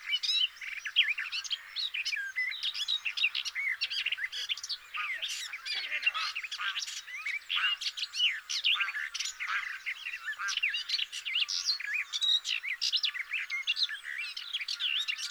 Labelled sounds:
Garden Warbler (Sylvia borin)
- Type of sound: song